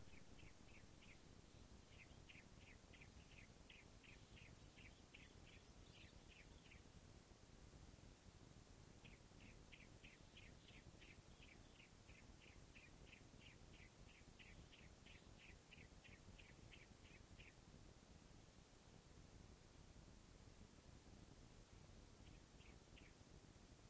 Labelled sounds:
Yellow-breasted Apalis (Apalis flavida)
- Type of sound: call, song
- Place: Mara Siria Camp, Mara Triangle, Kenya
- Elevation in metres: 1800
- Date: 2014-10-26 09:00